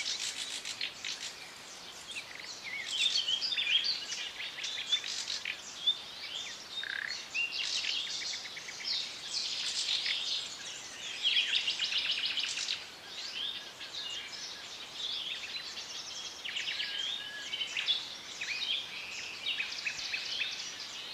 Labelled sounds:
Common Nightingale (Luscinia megarhynchos)